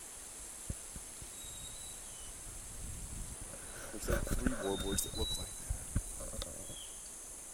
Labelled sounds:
Cinnamon Becard (Pachyramphus cinnamomeus)
- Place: TCU Research Station, Costa Rica
- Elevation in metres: 700
- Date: 2011-03-18 14:00
- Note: secondary forest mixed flock, very high pitched calls, cut out dead space between